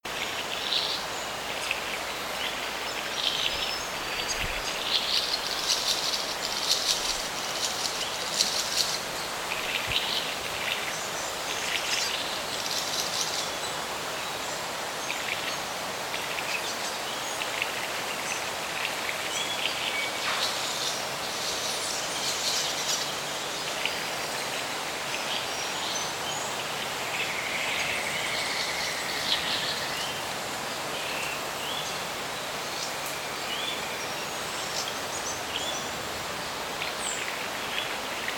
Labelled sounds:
Restless Flycatcher (Myiagra inquieta)
- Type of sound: flight call
- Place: Armstrong Creek, Moreton Bay Regional, Queensland, Australia
- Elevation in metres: 60
- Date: 2018-05-13 09:30
- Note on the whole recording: This is the unique "Scissors-grinder" call, made whilst the bird hovers up and down large trees in search of insects. Filtered out background hum <300 khz